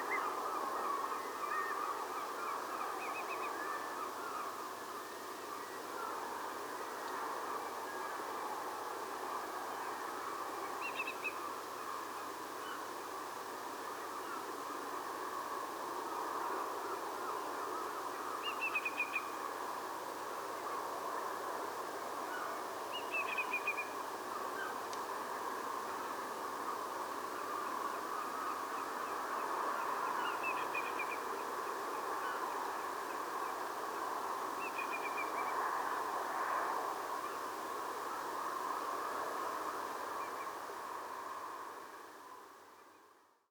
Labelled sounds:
Eurasian Whimbrel (Numenius phaeopus)
- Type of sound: nocturnal flight call